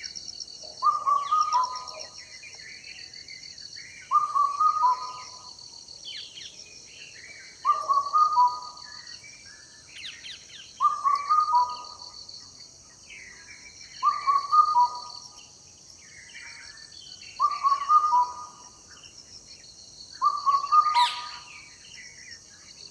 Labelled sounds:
Indian Cuckoo (Cuculus micropterus)
- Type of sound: call